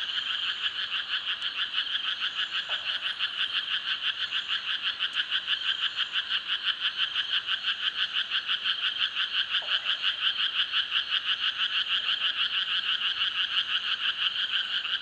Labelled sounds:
Broad-palmed Frog (Litoria latopalmata)
- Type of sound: advertisement call